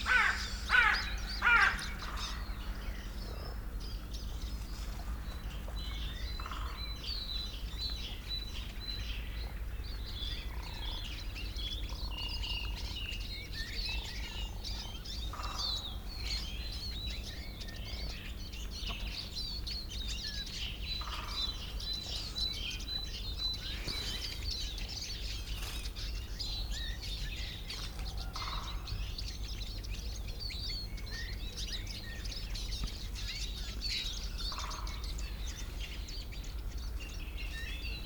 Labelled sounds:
Eurasian Siskin (Spinus spinus)